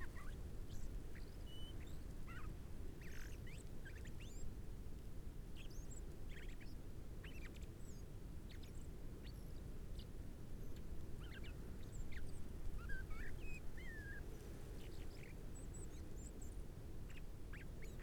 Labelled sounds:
Common Blackbird (Turdus merula)